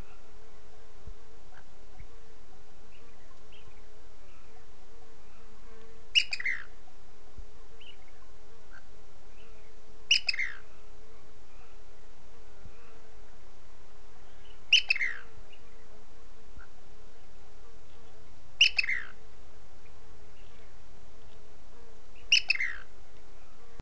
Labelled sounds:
Ash-throated Flycatcher (Myiarchus cinerascens)
- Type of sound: dawn song